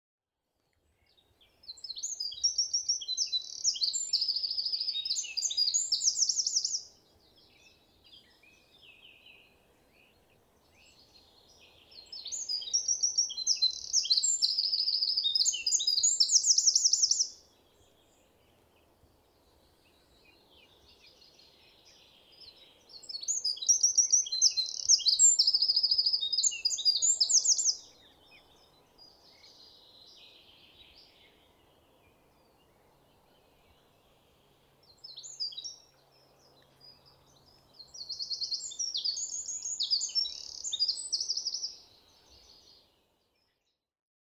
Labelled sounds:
Eurasian Wren (Troglodytes troglodytes)
- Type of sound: song
- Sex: male
- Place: Hosbjor, Ringsaker, County of Hedmark, Norway
- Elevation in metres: 150
- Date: 2015-07-03 06:00